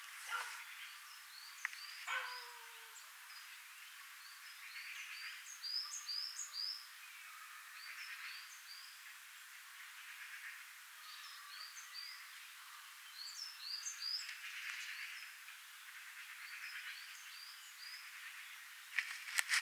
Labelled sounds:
Coal Tit (Periparus ater)
- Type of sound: song
- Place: Parque de los Jesuítas, Salamanca, Castilla y León, Spain
- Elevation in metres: 800
- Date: 2023-01-22 10:00